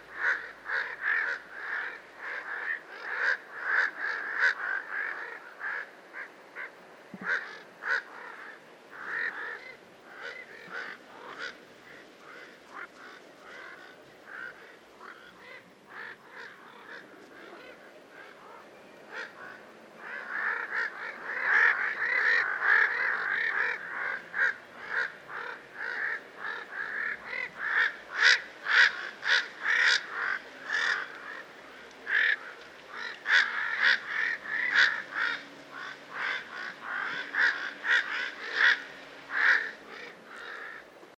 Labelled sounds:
Chihuahuan Raven (Corvus cryptoleucus)
- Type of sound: call